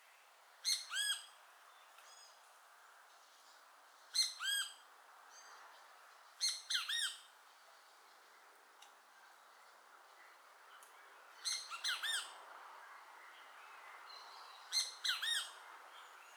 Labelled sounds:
Great Kiskadee (Pitangus sulphuratus)
- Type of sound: song
- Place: Santa Ana, Provincia de San José (United World College Costa Rica), Costa Rica
- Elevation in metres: 900
- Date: 2016-01-07 06:30
- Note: Bird seen/recorded at approx. 10m. Recording edited with Audacity. Original .wav file available upon request